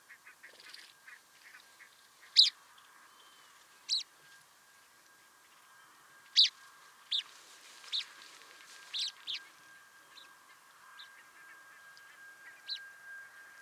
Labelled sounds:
Richard's Pipit (Anthus richardi)
- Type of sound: call, flight call
- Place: Goedereede, Goeree-Overflakkee, South Holland, Netherlands
- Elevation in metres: 0
- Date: 2020-12-08 12:50